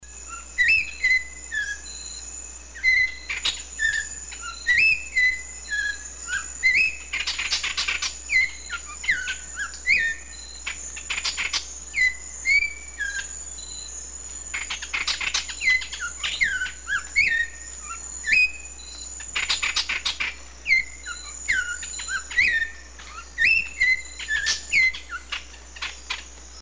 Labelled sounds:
Sooty Ant Tanager (Habia gutturalis)
- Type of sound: song
- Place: RNA El Paujil, Serrania de las Quinchas, Santander, Colombia
- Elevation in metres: 300
- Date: 2005-08-18 6:33